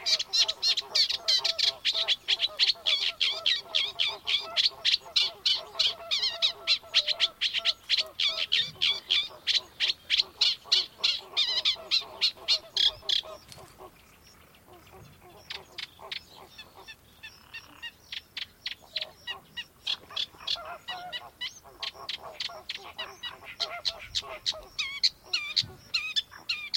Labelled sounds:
African Reed Warbler (Acrocephalus baeticatus)
- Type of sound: song